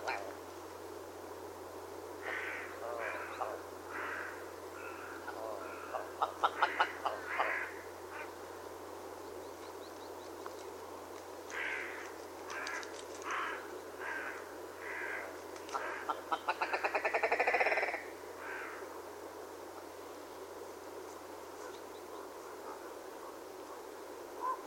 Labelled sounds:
Willow Ptarmigan (Lagopus lagopus)
- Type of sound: call